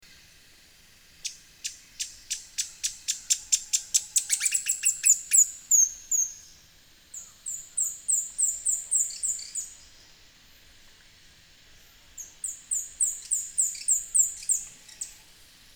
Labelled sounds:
Speckled Spinetail (Cranioleuca gutturata)
- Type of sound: call?
- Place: El Para, east of Archidona, Napo, Ecuador
- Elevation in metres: 750
- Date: 2012-03-25 10:45
- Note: response to playback from one of a pair of birds near a nest under construction. This vocalization was also heard later in a duet, somewhat similar to sounds made by other Cranioleuca spinetails, but alas not recorded